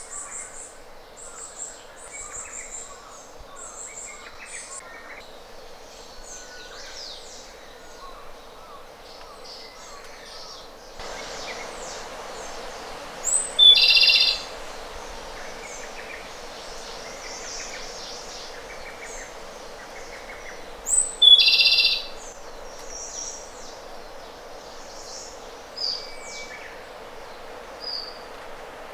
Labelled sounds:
Japanese Robin (Larvivora akahige)
- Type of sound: song